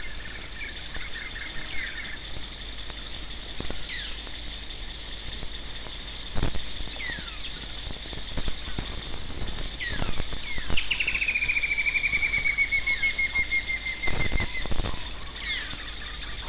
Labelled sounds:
Straight-billed Woodcreeper (Dendroplex picus)
- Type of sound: song